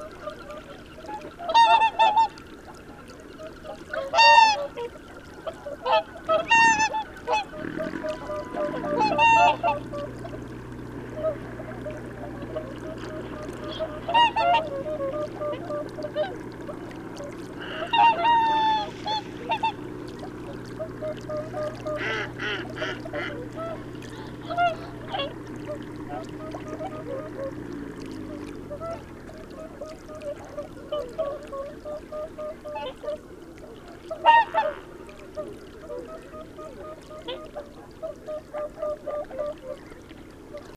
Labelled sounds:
Whooper Swan (Cygnus cygnus)
- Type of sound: song